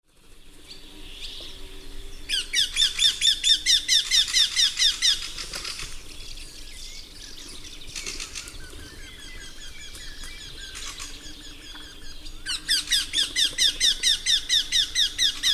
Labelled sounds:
Eurasian Wryneck (Jynx torquilla)
- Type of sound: song
- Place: Kiideva park, Ridala Parish, Lääne County, Estonia
- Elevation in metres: 10
- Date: 2014-05-11 08:30